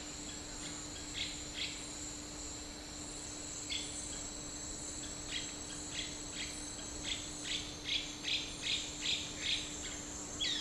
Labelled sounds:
Ochre-bellied Flycatcher (Mionectes oleagineus)